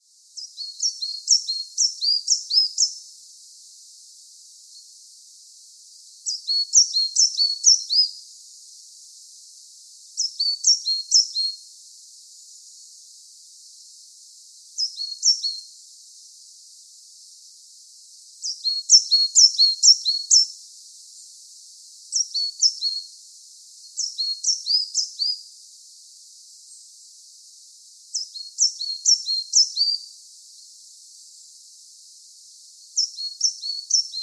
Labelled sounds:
Coal Tit (Periparus ater)
- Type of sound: song
- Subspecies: ater
- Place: Tettnanger Wald FN Bodenseekreis, Germany
- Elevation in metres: 440
- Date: 2014-10-10 13:00